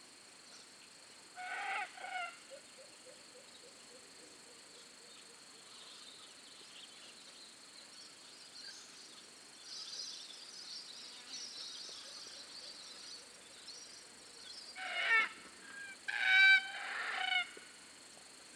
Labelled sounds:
Red-tailed Black Cockatoo (Calyptorhynchus banksii)
- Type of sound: call